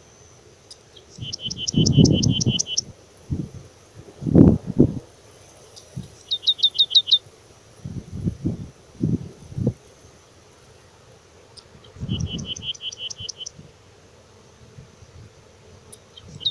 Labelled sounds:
Grass Wren (Cistothorus platensis)
- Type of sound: song